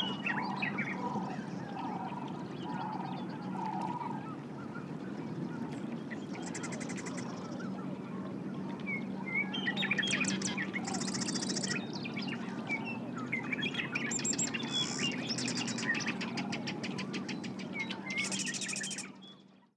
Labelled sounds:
Marsh Wren (Cistothorus palustris)
- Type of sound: song